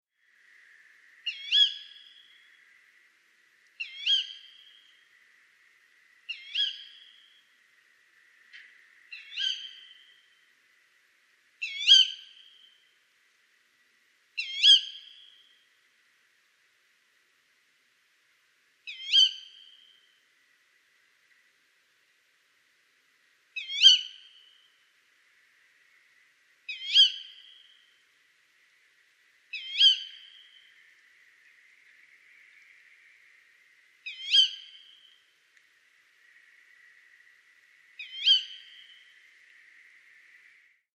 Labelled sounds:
Tawny Owl (Strix aluco)
- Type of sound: call
- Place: Bruinbos, Munte, Oost--Vlaanderen, Belgium
- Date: 2008-02-02 21:30